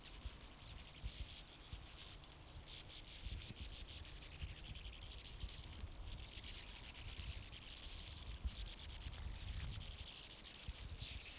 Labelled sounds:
Sand Martin (Riparia riparia)
- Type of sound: call
- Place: Lee Metcalf NWR, Ravalli County, Montana, United States
- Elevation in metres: 1000
- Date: 2021-06-07